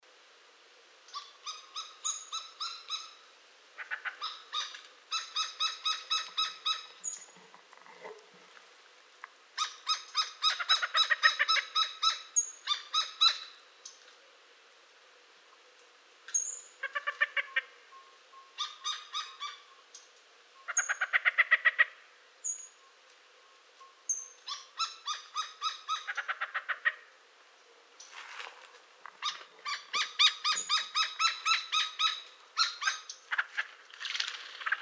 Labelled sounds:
Gila Woodpecker (Melanerpes uropygialis)
- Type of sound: call
- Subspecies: uropygialis
- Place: Cañón Cieneguilla, Alamos, Sonora, MX, Mexico
- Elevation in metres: 400
- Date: 2014-12-17 08:54